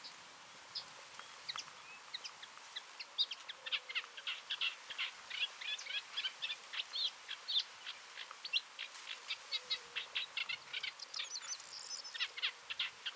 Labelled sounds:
Eurasian Reed Warbler (Acrocephalus scirpaceus)
- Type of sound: song